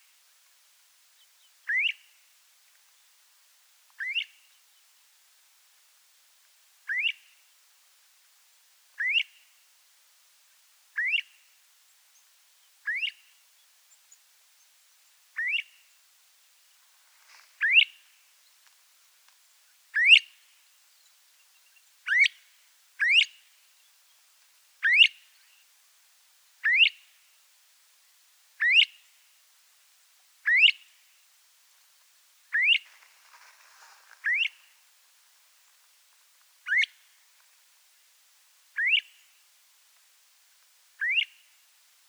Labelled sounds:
LeConte's Thrasher (Toxostoma lecontei)
- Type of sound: call